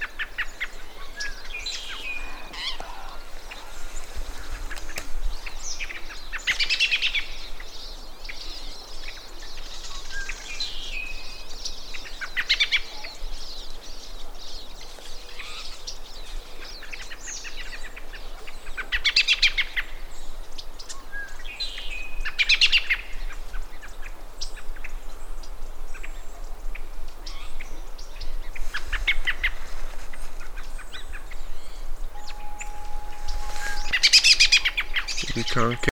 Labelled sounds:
American Robin (Turdus migratorius)
- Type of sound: call